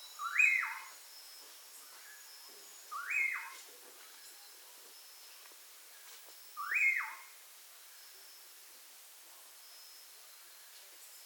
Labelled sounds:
Pauraque (Nyctidromus albicollis)
- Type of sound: song